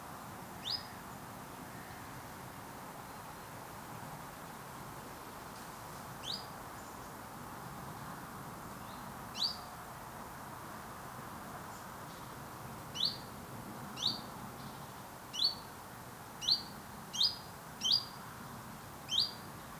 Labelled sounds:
Common Chiffchaff (Phylloscopus collybita)
- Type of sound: call
- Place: Aichtal, Stuttgart, Baden-Württemberg, Germany
- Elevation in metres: 380
- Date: 2023-10-08 07:45